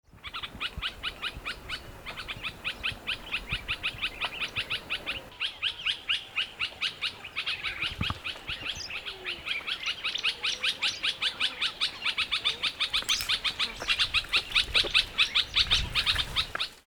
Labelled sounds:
Dark-capped Bulbul (Pycnonotus tricolor)
- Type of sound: call
- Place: Samia Hills south, Busia County, Kenya
- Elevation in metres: 1400
- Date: 2020-03-02 10:00